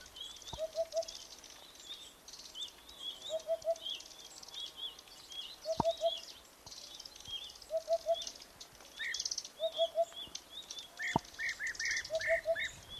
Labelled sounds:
Eurasian Hoopoe (Upupa epops)
- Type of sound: song
- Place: Khar Turan National Park (near Biyārjomand), Shahrud, Semnan, Iran
- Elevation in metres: 1100
- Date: 2019-04-29 09:00